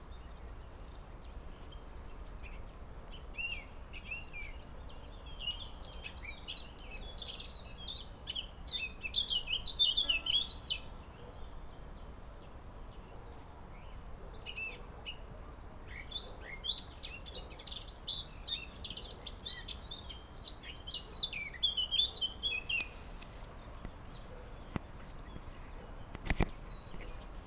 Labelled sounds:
Eurasian Blackcap (Sylvia atricapilla)
- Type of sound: song
- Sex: male
- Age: adult
- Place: Bratislava, Bratislava IV, Bratislavský kraj, Slovakia
- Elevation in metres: 140
- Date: 2022-04-13 11:19
- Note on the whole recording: alluvial forest, sunny weather, wind 5 m/s, temperature +16 degrees Celsius, car parking in the background (sensors are beeping), the alluvial forest is close to gardens and family houses